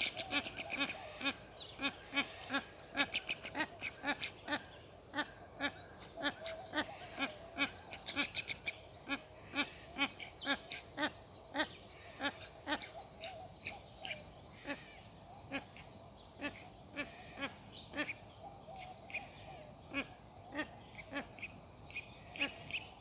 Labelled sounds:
Raja Shelduck (Radjah radjah)